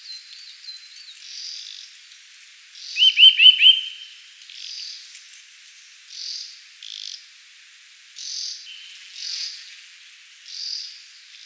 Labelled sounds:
Taiga Flycatcher (Ficedula albicilla)
- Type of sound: call